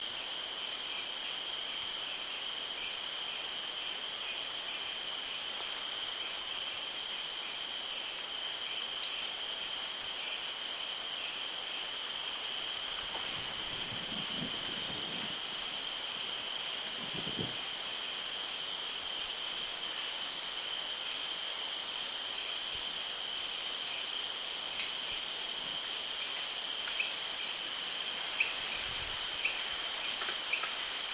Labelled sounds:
Golden-crowned Spadebill (Platyrinchus coronatus)
- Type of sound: song
- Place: Regina, Rivière de la Manaré, French Guiana
- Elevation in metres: 50
- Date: 2019-04-22 09:00